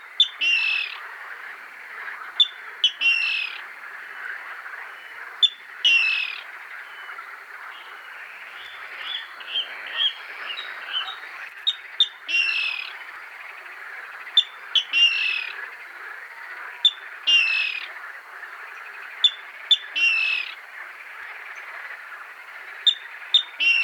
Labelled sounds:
Water Rail (Rallus aquaticus)
- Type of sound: call